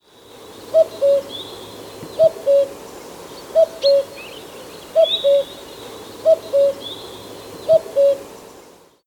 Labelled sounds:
Common Cuckoo (Cuculus canorus)
- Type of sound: song
- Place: Monte Solane, Valpolicella, Verona, Veneto, Italy
- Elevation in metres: 550
- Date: 2013-04-14 06:30